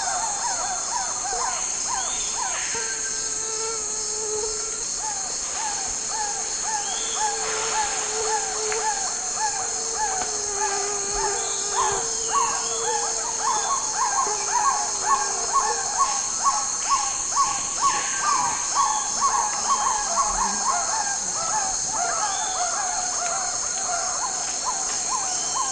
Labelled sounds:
Black-tailed Trogon (Trogon melanurus)
- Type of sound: song